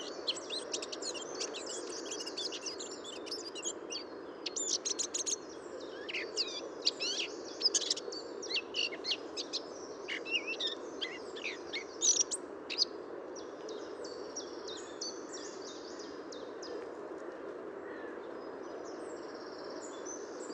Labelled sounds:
Eurasian Blackcap (Sylvia atricapilla)
- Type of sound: song